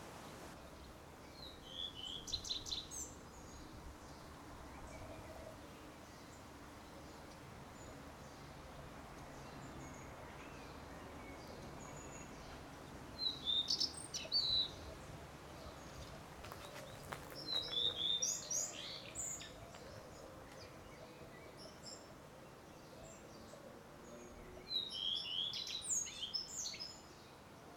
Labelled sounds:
Common Redstart (Phoenicurus phoenicurus)
- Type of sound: song